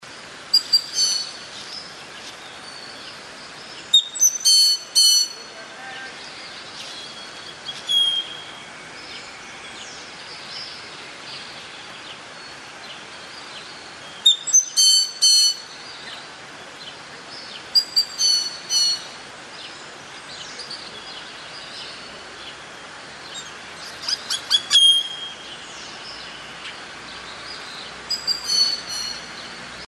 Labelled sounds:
Greater Antillean Grackle (Quiscalus niger)
- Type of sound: song
- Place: Playa Bávaro, Punta Cana, Dominican Republic
- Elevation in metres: 5
- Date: 2012-06-09 06:00
- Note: Very common species on this site